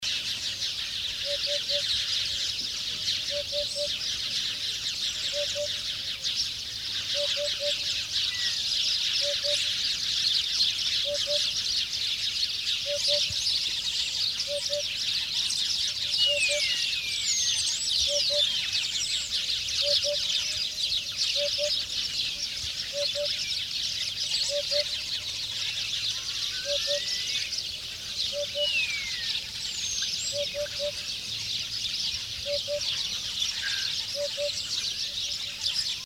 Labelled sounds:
Eurasian Hoopoe (Upupa epops)
- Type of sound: song
- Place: Hotel Rural Gran Maestre, 9.2 km W Cabeza del Buey, Extremadura, Spain
- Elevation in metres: 530
- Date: 2014-04-03 07:15
- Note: Houses and garden trees in open country